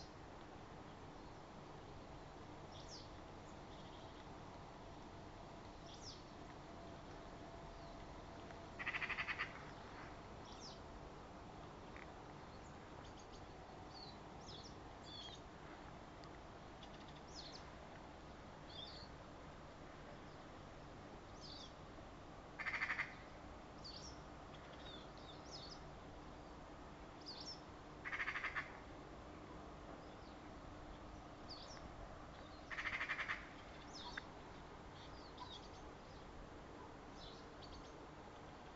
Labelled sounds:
Eurasian Magpie (Pica pica)
- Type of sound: call